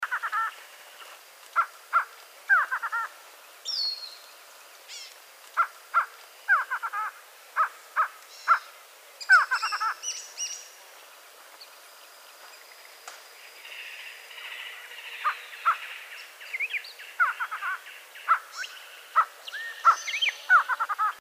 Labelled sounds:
Collared Antshrike (Thamnophilus bernardi)
- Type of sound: call
- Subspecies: bernardi
- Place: Quebrada Frejolillo, Lambayeque, Peru
- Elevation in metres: 600
- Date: 2010-01-10 09:00